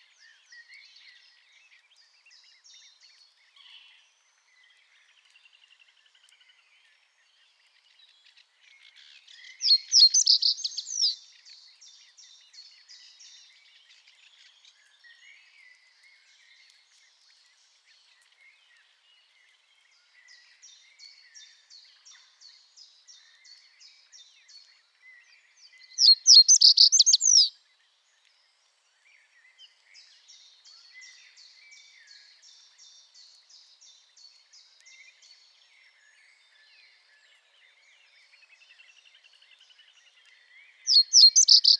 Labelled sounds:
Common Reed Bunting (Emberiza schoeniclus)
- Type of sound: song